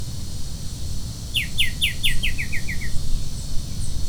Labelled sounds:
White-winged Becard (Pachyramphus polychopterus)
- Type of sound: song
- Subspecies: spixii
- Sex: male
- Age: adult
- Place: Parque da Cidade, Niterói, Rio de Janeiro, Brazil
- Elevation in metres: 280
- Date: 2019-11-05 09:00